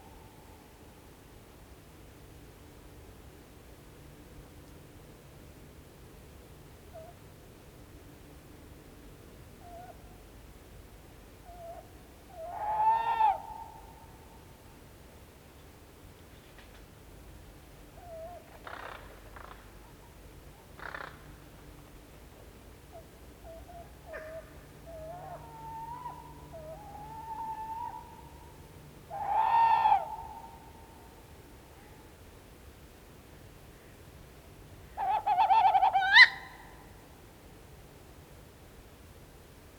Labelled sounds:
Tawny Owl (Strix aluco)
- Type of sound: call